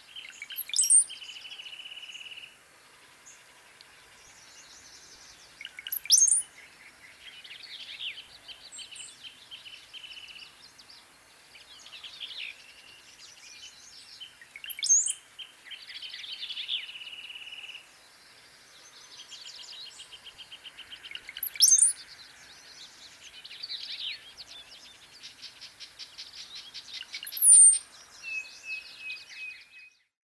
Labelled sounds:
Brown-headed Cowbird (Molothrus ater)
- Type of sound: song